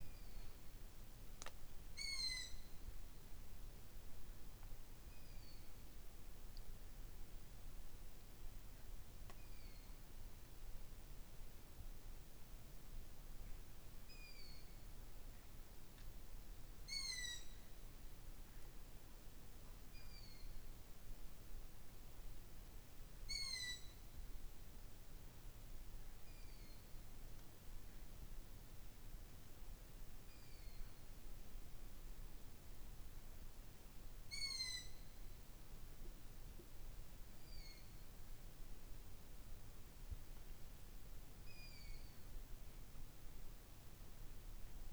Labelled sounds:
Long-eared Owl (Asio otus)
- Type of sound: begging call, nocturnal flight call
- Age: juvenile, nestling
- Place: Quinta da Vinagreira, Angra do Heroísmo, Açores, Portugal
- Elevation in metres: 130
- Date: 2023-07-11 02:02